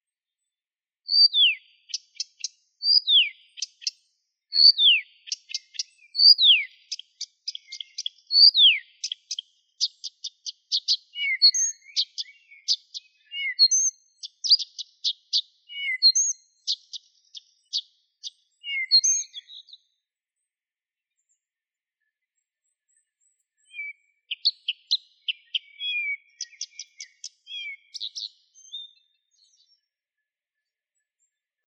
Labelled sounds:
Blyth's Reed Warbler (Acrocephalus dumetorum)
- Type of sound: song